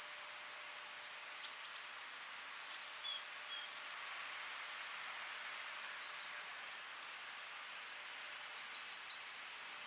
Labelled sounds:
Great Tit (Parus major)
- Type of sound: call
- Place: Tarragonès (near Vilaseca), Tarragona, Cataluña, Spain
- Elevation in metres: 20
- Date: 2020-09-23 08:30
- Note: high-pass filtered (2500Hz)